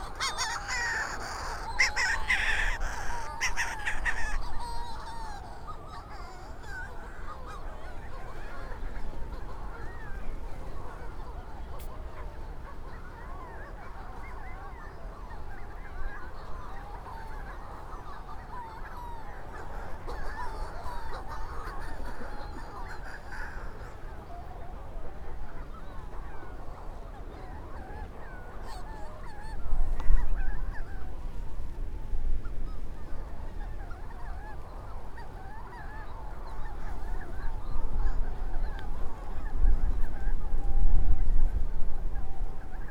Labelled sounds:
Manx Shearwater (Puffinus puffinus)